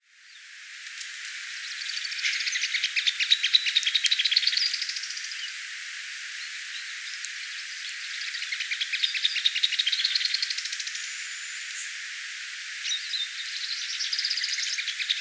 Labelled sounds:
Dusky-tailed Canastero (Pseudasthenes humicola)
- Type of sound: call, song
- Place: Tranque Pitama, Chile
- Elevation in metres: 320
- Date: 2015-09-19 14:00